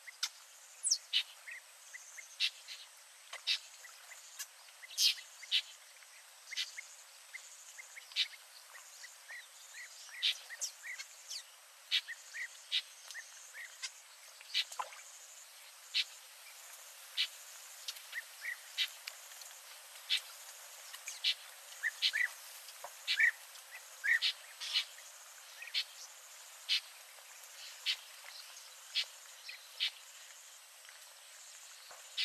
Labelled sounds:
Black-headed Weaver (Ploceus melanocephalus)